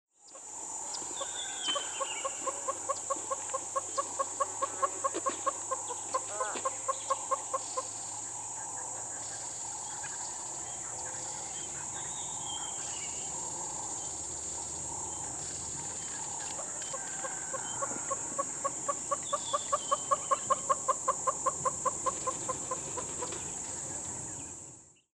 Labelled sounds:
Damara Red-billed Hornbill (Tockus damarensis)
- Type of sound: song
- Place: Omaruru area west, Namibia
- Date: 2016-11-11 7:30
- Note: Song of a single bird